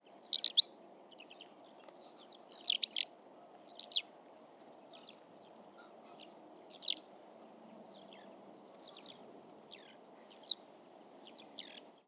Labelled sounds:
Eurasian Skylark (Alauda arvensis)
- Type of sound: flight call
- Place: Degernäs, Umeå, Västerbottens län, Sweden
- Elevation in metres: 10
- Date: 2019-09-14 08:00